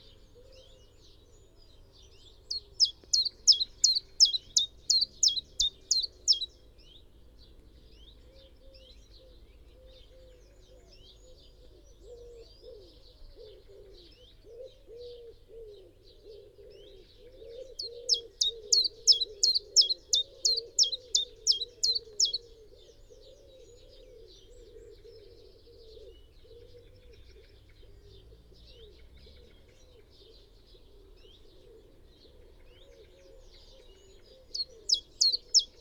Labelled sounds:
Common Chiffchaff (Phylloscopus collybita)
- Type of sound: call, song
- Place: Ryedale District (near Helperthorpe), North Yorkshire, England, United Kingdom
- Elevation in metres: 80
- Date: 2016-07-14 05:51